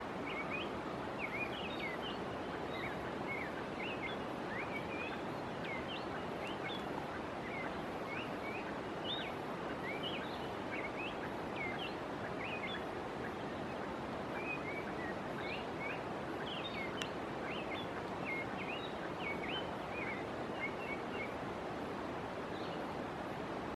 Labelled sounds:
Chestnut-bellied Thrush (Turdus fulviventris)
- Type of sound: song
- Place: V/Minchoy SanFrancisco, Putumayo, Colombia
- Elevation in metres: 2600
- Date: 2015-05-17 03:00